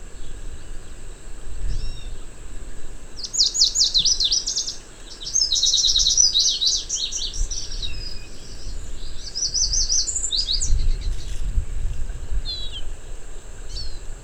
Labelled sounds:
Lazuli Bunting (Passerina amoena)
- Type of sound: song
- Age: adult
- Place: Meadow Valley Wash, Lincoln County, Nevada, United States
- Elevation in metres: 1300
- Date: 2021-05-11 09:00
- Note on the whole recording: Recording is normalized and the last portion removed. Riparian habitat with cottonwood, willow, and box elder